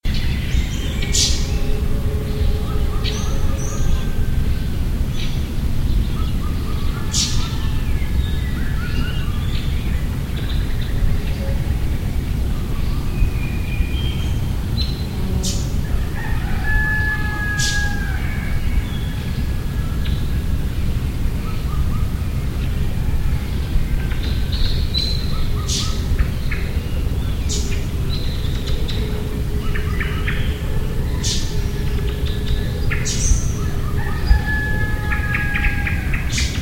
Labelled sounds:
Japanese Thrush (Turdus cardis)
- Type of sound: call
- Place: Hunan province Yueyang Dong Ting Lake, China
- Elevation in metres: 30
- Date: 2010-06-12